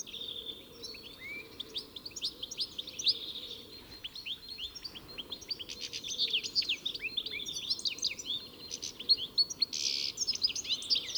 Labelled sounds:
European Goldfinch (Carduelis carduelis)
- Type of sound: song